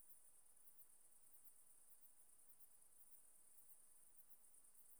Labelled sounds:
Platycleis intermedia
- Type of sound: calling song
- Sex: male
- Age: adult
- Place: Andalusia, Granada, Mairena, Apartamentos El Cabo, Spain
- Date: 2022-07-07 22:20